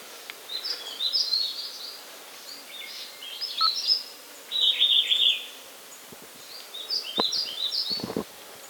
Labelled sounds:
Grey Bush Chat (Saxicola ferreus)
- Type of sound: call
- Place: Kanpetlet (near Hkangnam), Mindat, Chin State, Myanmar
- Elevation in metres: 1100
- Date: 2017-02-12 14:30